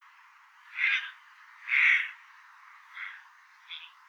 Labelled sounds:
Grey Heron (Ardea cinerea)
- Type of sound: call, flight call
- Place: Oud Zuilen, Maarssen, Utrecht, Netherlands
- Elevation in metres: 0
- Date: 2017-07-21 13:05